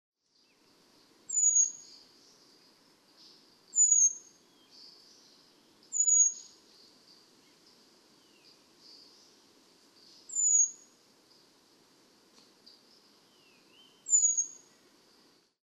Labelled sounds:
Usambara Double-collared Sunbird (Cinnyris usambaricus)